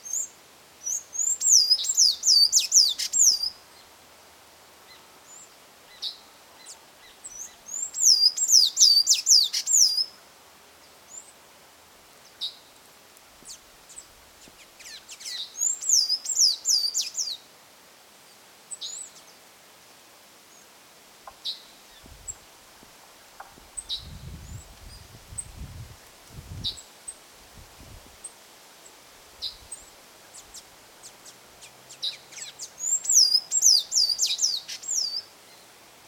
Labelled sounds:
Sayaca Tanager (Thraupis sayaca)
- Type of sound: song